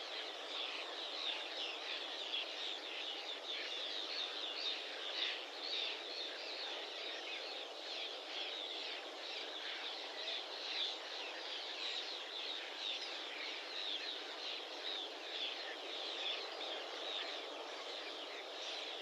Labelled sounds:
Whiskered Tern (Chlidonias hybrida)